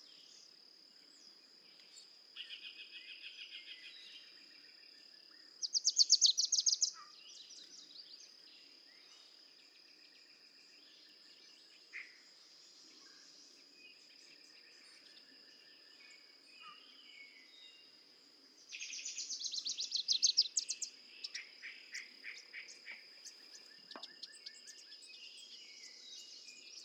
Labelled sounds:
Wilson's Warbler (Cardellina pusilla)